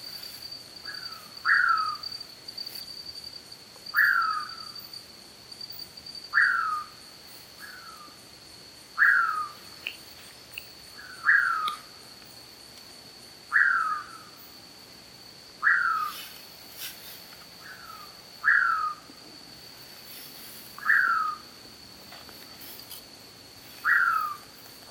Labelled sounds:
Ocellated Poorwill (Nyctiphrynus ocellatus)
- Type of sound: song